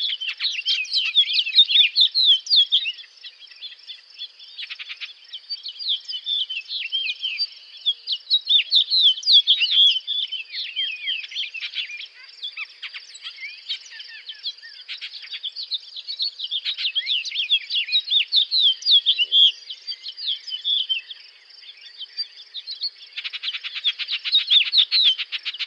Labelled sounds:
Bullock's Oriole (Icterus bullockii)